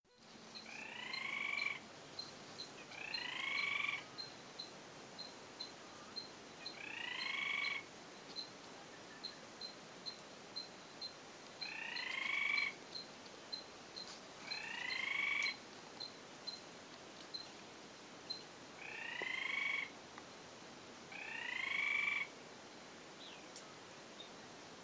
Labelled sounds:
Pale-bellied Tapaculo (Scytalopus griseicollis)
- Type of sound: call
- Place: La Calera, Cundinamarca, Colombia
- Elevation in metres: 2800
- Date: 2016-04-03 11:35